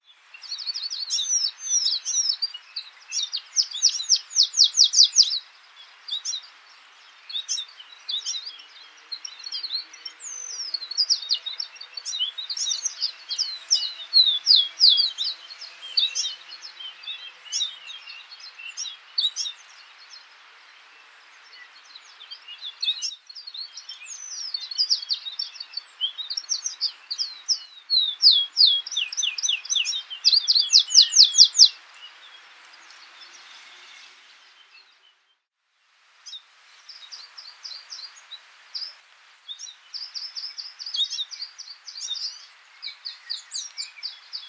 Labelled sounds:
Atlantic Canary (Serinus canaria)
- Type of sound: call, song
- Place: Icod (near Las Aguas), Santa Cruz de Tenerife, Canarias, Spain
- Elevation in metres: 20
- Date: 2017-04-12 18:38